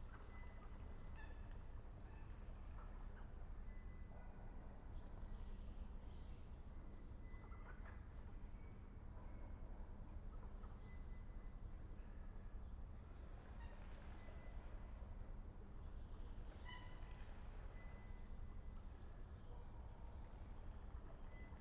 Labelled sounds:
Short-toed Treecreeper (Certhia brachydactyla)
- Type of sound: song